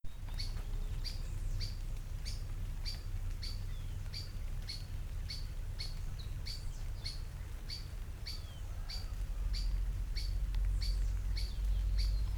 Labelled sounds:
Streaked Flycatcher (Myiodynastes maculatus)
- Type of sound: call
- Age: adult
- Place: Embrapa Arroz-Feijão, Goianira, Goiás, Brazil
- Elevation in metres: 750
- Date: 2022-12-30 10:00
- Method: in the hand